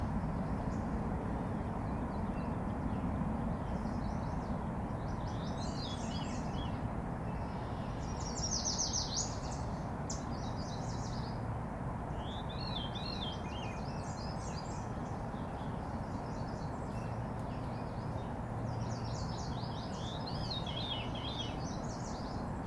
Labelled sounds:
Veery (Catharus fuscescens)
- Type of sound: song
- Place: Ottawa, Ottawa Division, Ontario, Canada
- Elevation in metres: 60
- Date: 2016-06-03 20:00
- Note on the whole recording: Recorded in a dense stand of trees near Mud Lake with a Tascam DR-05